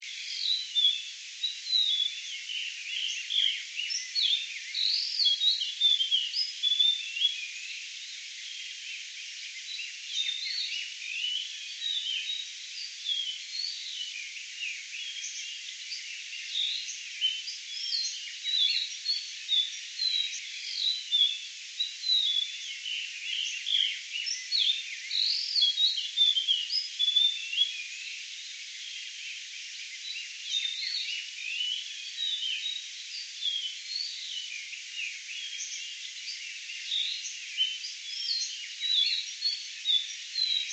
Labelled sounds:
Spot-throat (Modulatrix stictigula)
- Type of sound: song
- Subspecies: pressa
- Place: Kimhandu Hill, Sinzine camp, Uluguru South F.R, Morogoro Region, Tanzania
- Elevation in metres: 1920
- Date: 1993-11-11 05:51
- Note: Song a bit different from the Udzungwa population